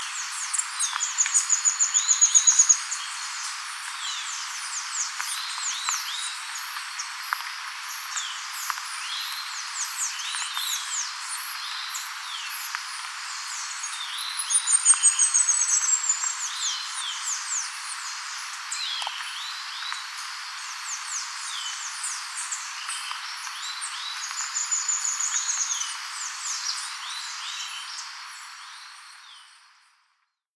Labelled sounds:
Ash-browed Spinetail (Cranioleuca curtata)
- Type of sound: song
- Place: Wild Sumaco, Napo, Ecuador
- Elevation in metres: 1700
- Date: 2017-10-13 16:00